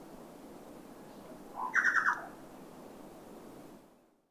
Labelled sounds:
Chucao Tapaculo (Scelorchilus rubecula)
- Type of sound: song
- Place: Parque Nacional Chiloe, Chiloe, X Región, Chile
- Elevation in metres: 10
- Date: 2019-10-22 12:30